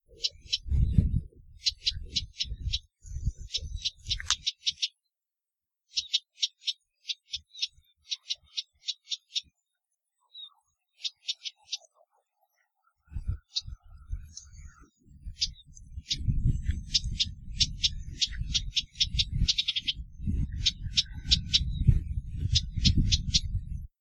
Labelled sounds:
Arabian Warbler (Curruca leucomelaena)
- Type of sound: call
- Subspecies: negevensis
- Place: HaArava HaTichona (near Hatzeva), Southern District, Israel
- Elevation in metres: -150
- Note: Male calling. Jumping in acacia. Recorded with Samsung Galaxy S2. Slightly amplified